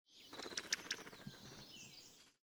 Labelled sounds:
Abyssinian Thrush (Turdus abyssinicus)
- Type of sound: flight call
- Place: Harenna Forest, Ethiopia
- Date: 2015-12-10 11:00